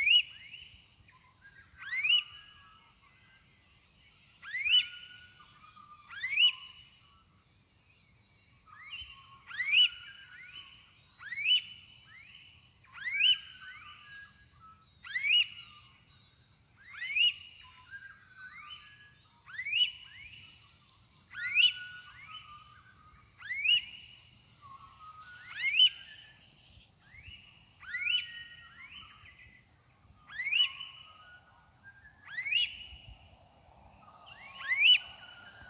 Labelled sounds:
Blue-faced Honeyeater (Entomyzon cyanotis)
- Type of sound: dawn song